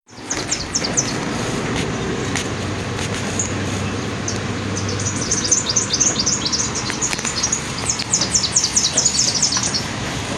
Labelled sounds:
Rufous-capped Warbler (Basileuterus rufifrons)
- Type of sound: duet, song
- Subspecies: rufifrons
- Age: adult
- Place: Oaxaca de Juárez, Oaxaca, Oaxaca, Mexico
- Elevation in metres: 1600
- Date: 2020-09-07 11:30
- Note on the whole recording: Two individuals were recorded, they were performing the vocalizations while moving through some bushes and trees, it is possible that they are a mate